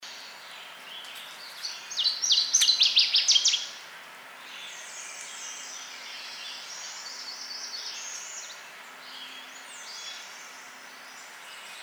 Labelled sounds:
Northern Waterthrush (Parkesia noveboracensis)
- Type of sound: song
- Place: Garret Mountain Reservation, Passaic Co., NJ, United States
- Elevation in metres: 100
- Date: 2012-05-14 13:15
- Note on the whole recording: Natural song from unseen migrant bird near ground in floor of mixed deciduous forest in park along gully